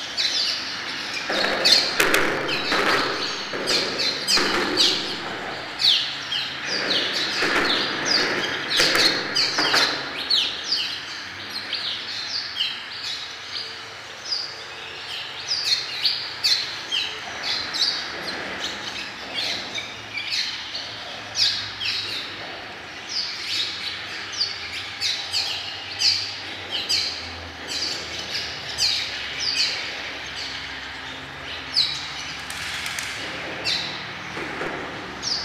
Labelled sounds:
Cave Swallow (Petrochelidon fulva)